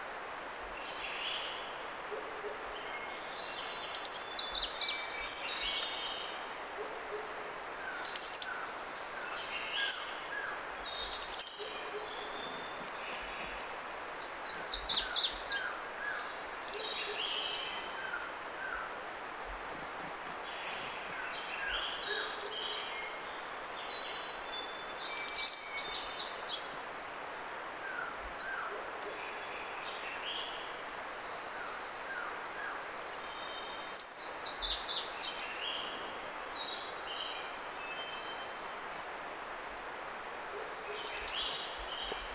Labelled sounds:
Common Bush Tanager (Chlorospingus flavopectus)